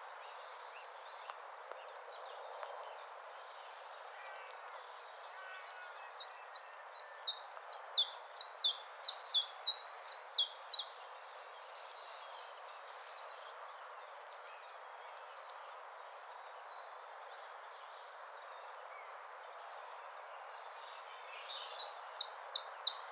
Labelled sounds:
Common Chiffchaff (Phylloscopus collybita)
- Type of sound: song